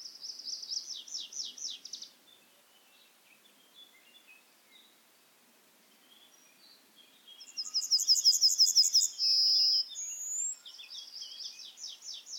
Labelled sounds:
Yellowhammer (Emberiza citrinella)
- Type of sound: song